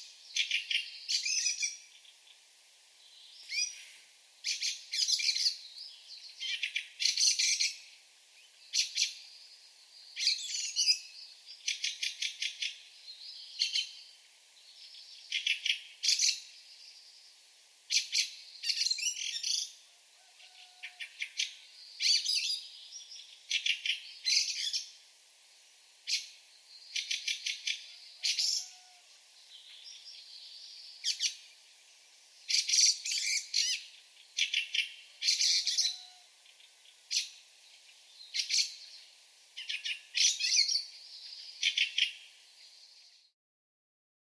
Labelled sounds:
Fieldfare (Turdus pilaris)
- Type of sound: song